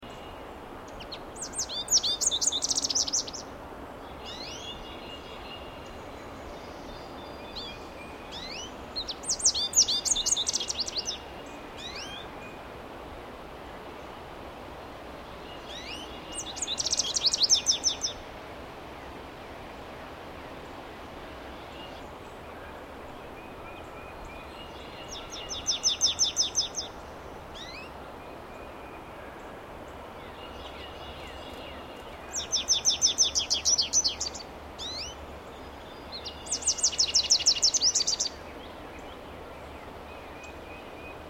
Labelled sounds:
American Goldfinch (Spinus tristis)
- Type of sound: call, song
- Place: Palmyra, NJ, United States
- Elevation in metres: 5
- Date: 2010-04-22